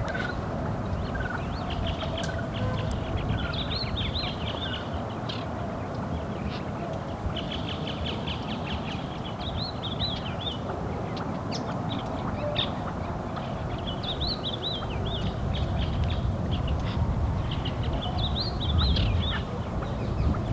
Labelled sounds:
Northern Crombec (Sylvietta brachyura)